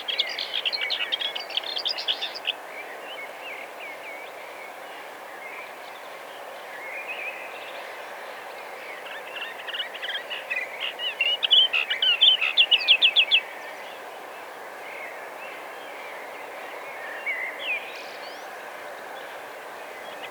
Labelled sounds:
Booted Warbler (Iduna caligata)
- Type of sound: song